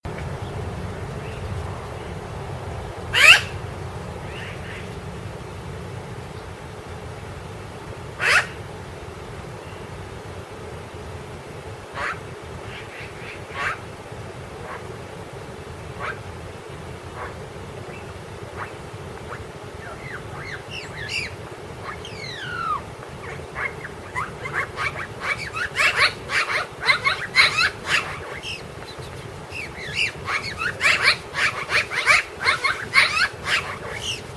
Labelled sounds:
Black-billed Magpie (Pica hudsonia)
- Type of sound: alarm call, call
- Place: Teec Nos Pos Wash, Navajo Indian Reservation, Apache County, Arizona, United States
- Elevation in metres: 1500
- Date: 2015-11-13 15:00
- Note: Same birds as XC291048 and XC291049. Flock of at least eight birds in riparian wash dominated by Fremont cottonwoods (Populus fremontii) and Russian-olive (Elaeagnus angustifolia). Known breeding location and currently the only location known to be occupied by this species in Arizona following a rangewide decline following introduction of West Nile Virus over a decade ago (these magpies historically occurred regularly as far south as Chinle). Amplification used in Audacity